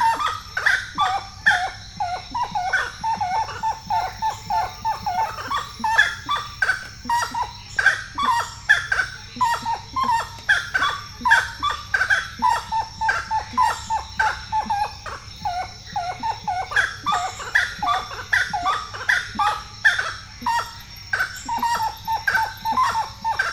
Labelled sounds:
Grey-cowled Wood Rail (Aramides cajaneus)
- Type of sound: song